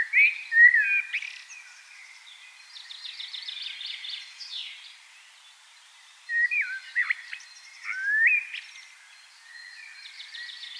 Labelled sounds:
Common Blackbird (Turdus merula)
- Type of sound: song